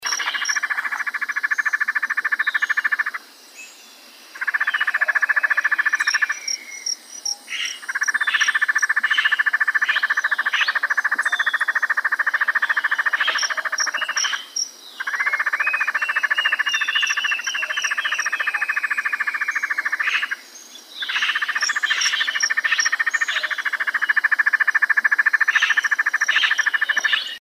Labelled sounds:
Dusky Spinetail (Synallaxis moesta)
- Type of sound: song?
- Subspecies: brunneicaudalis
- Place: Quebrada Mishquiyacu, Moyobamba, San Martin, Peru
- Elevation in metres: 1200
- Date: 2009-12-22 09:00